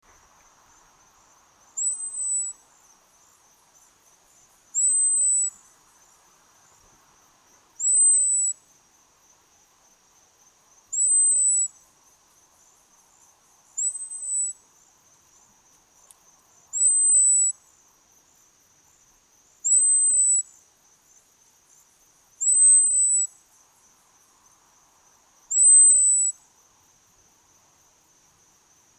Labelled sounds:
Spotted Quail-thrush (Cinclosoma punctatum)
- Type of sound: call
- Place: Kings Tableland Road, Wentworth Falls, New South Wales, Australia
- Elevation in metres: 850
- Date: 2016-01-10 11:15
- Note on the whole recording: calls from the same bird as in XC329690, given as it was sitting stationary relatively in the open in dense undergrowth